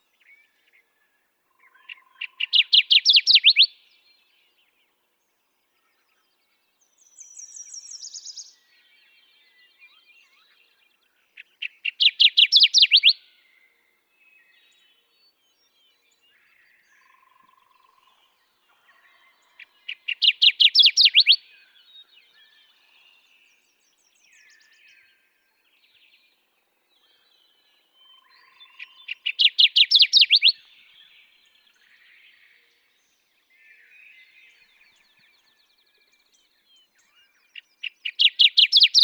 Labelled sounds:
Kirtland's Warbler (Setophaga kirtlandii)
- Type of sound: song